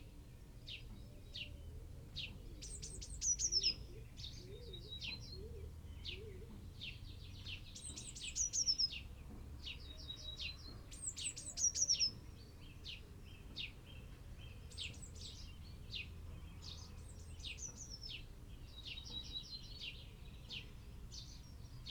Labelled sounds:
Eurasian Blue Tit (Cyanistes caeruleus)
- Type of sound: call
- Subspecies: obscurus
- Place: Ryedale District (near Helperthorpe), North Yorkshire, England, United Kingdom
- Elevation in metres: 80
- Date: 2020-03-02 06:31